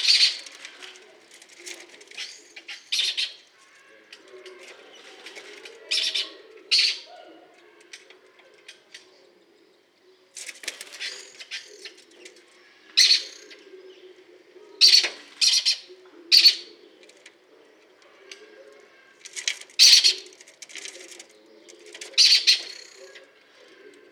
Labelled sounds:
Lesser Kestrel (Falco naumanni)